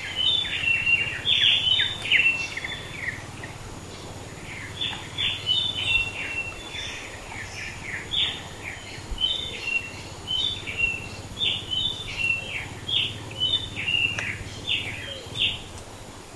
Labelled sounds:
Cinnamon-tailed Fantail (Rhipidura fuscorufa)
- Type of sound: song